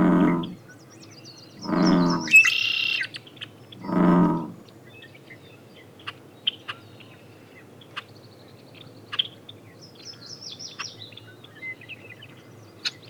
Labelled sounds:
Red-winged Blackbird (Agelaius phoeniceus)